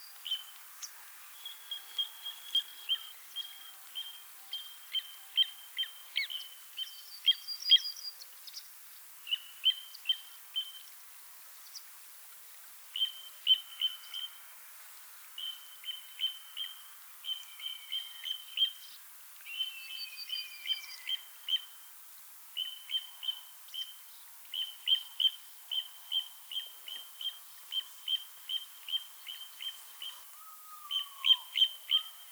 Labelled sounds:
Little Ringed Plover (Charadrius dubius)